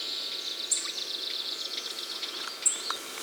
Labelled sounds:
Yellow-browed Bunting (Emberiza chrysophrys)
- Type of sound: call, flight call
- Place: Slyudyansky District, Irkutskaya oblast, Russian Federation
- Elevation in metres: 500
- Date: 2019-06-27 05:00